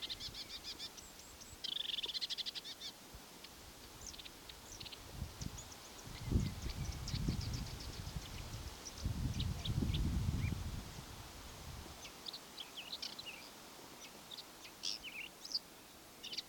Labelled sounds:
Red-backed Shrike (Lanius collurio)
- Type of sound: song